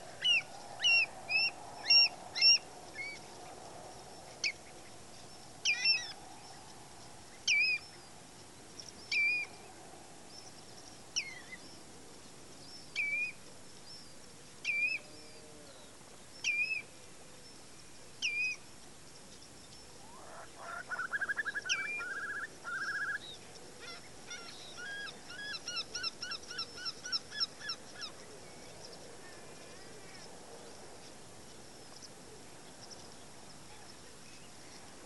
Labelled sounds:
Common Redshank (Tringa totanus)
- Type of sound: alarm call